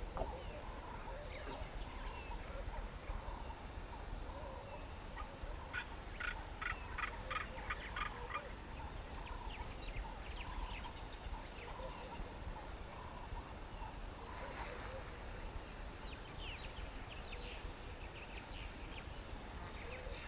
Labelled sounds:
Northern Black Korhaan (Afrotis afraoides)
- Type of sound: call